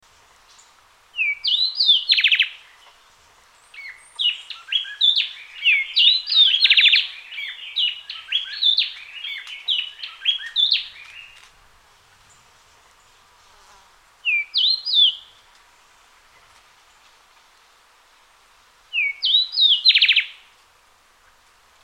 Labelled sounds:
Happy Wren (Pheugopedius felix)
- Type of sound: song
- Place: NE slope Volcan de Fuego, Jalisco, Mexico
- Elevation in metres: 1800
- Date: 2015-04-06 13:16